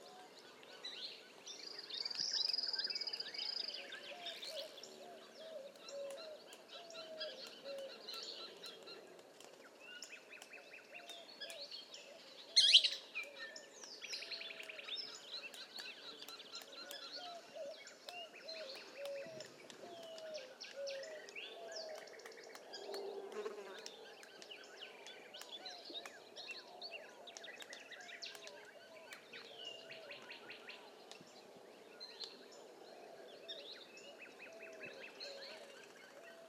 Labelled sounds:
Thick-billed Kingbird (Tyrannus crassirostris)
- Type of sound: call